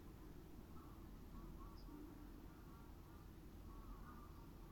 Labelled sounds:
Yellowhammer (Emberiza citrinella)
- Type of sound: flight call
- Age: adult
- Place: Region Hannover (near Uetze), Niedersachsen, Germany
- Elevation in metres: 60
- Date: 2021-01-10 08:25